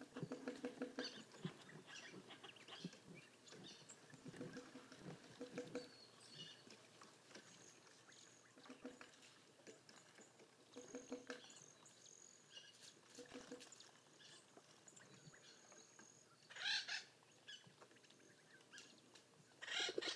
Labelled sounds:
Acorn Woodpecker (Melanerpes formicivorus)
- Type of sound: call